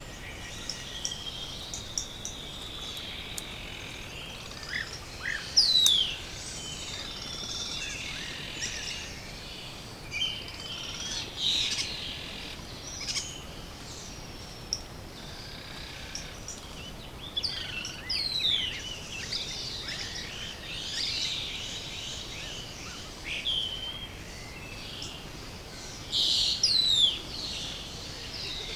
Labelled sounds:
Spotless Starling (Sturnus unicolor)
- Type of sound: call, song
- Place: Santa Maria, Tavira, Faro, Portugal
- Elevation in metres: 10
- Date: 2019-03-29 18:53
- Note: Gravador / Recorder - Zoom H1n - BOYA BY-MM1 Gravação feita em ribeiro ladeado por canaviais. / Recording made in a brook flanked by reeds